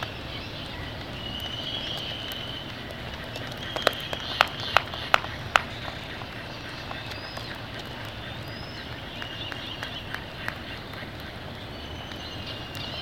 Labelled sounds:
Laysan Albatross (Phoebastria immutabilis)